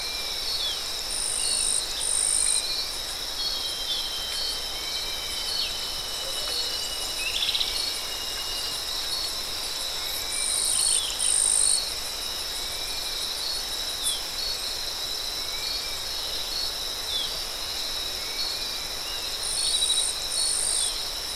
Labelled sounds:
Yellow-browed Sparrow (Ammodramus aurifrons)